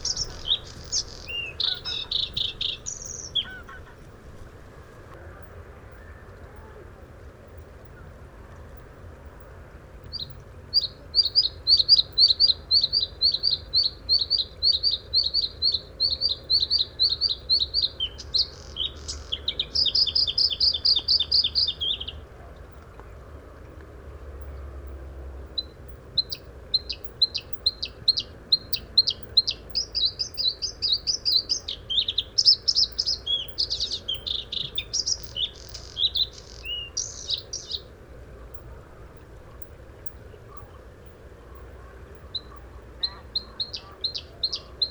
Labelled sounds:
Bluethroat (Luscinia svecica)
- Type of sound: song